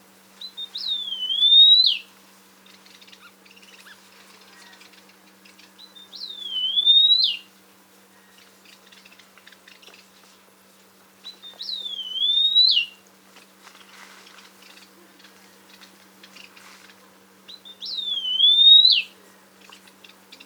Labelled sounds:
Sunda Bush Warbler (Horornis vulcanius)
- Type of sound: song